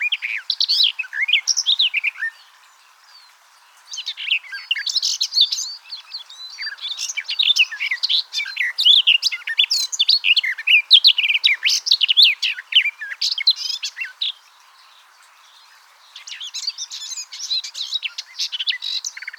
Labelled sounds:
Garden Warbler (Sylvia borin)
- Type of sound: song